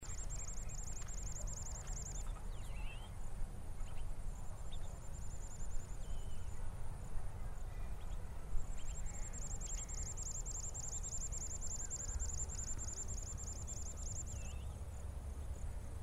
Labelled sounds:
Jerdon's Bush Lark (Mirafra affinis)
- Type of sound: song
- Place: Tirupati, Chittoor, Andhra Pradesh, India
- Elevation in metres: 120
- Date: 2017-09-15 04:30